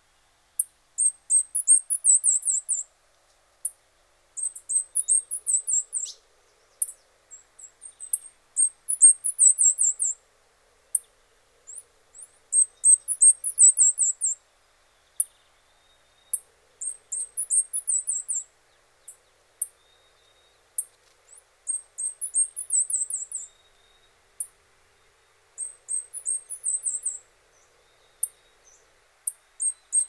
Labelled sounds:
Sao Francisco Sparrow (Arremon franciscanus)